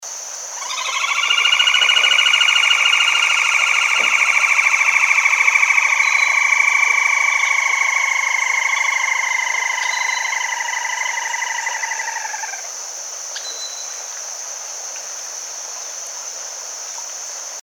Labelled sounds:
Black-banded Crake (Laterallus fasciatus)
- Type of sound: song
- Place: Shiripuno Amazon Lodge, Huaorani reserve, border of Orellana and Pastaza, Ecuador
- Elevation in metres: 220
- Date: 2007-05-10 06:58